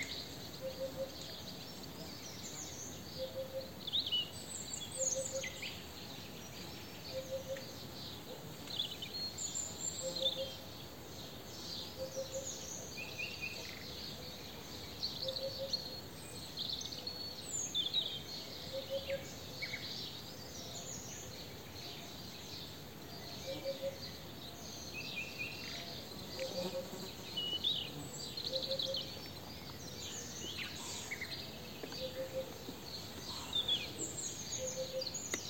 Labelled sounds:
Eurasian Hoopoe (Upupa epops)
- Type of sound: song